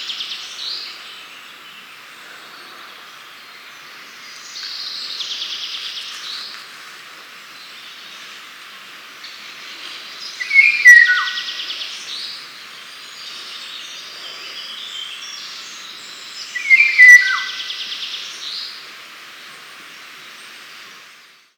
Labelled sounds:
Eurasian Golden Oriole (Oriolus oriolus)
- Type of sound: song